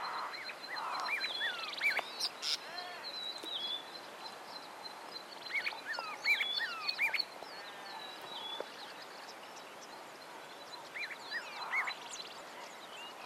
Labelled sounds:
Southern Black Tit (Melaniparus niger)
- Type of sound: song
- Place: Grahamstown, Western District, Eastern Cape, South Africa
- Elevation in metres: 500
- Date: 2017-10-01 07:30
- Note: The whistled song of the Southern Black Tit with just one typical grating call in this soundclip recorded early on a spring morning in Acacia Karoo type veld